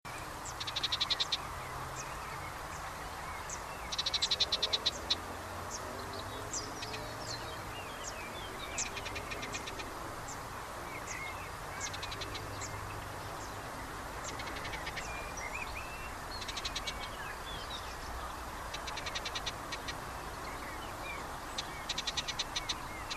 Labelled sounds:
Melodious Warbler (Hippolais polyglotta)
- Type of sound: alarm call
- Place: Sítio de Cabanas, São Vicente, Braga, Braga, Portugal
- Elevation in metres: 150
- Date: 2020-05-14 19:26